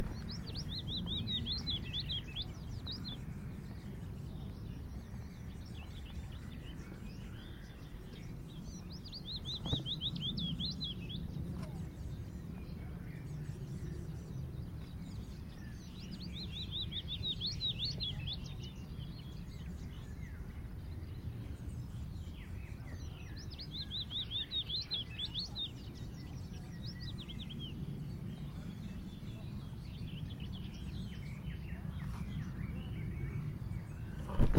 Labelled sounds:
Willow Warbler (Phylloscopus trochilus)
- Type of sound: song
- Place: Bamberg, Oberfranken, Bayern, Germany
- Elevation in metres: 280
- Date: 2016-06-04 12:00
- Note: presumed mixed singer Willow Warbler x Siberian Chiffchaff, present second year in a row; unlike in the first year there are at least two individuals with this "mixed song", which both also sing more strophes typical for Willow. second bird, most strophes are "mixed"